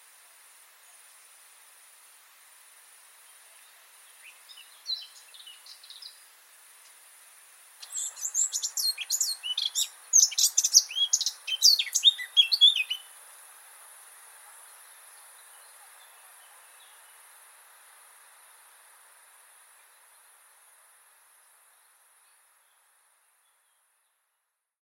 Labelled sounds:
Eurasian Blackcap (Sylvia atricapilla)
- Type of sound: song